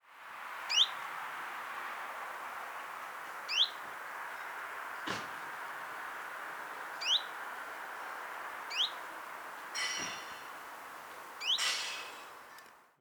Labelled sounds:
Common Chiffchaff (Phylloscopus collybita)
- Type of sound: call
- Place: Labarthe-Bleys, Tarn, Occitanie, France
- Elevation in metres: 170
- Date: 2016-12-18 16:30
- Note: Same bird as XC354446 and XC354448. High-pass filtered (1000Hz, 6dB)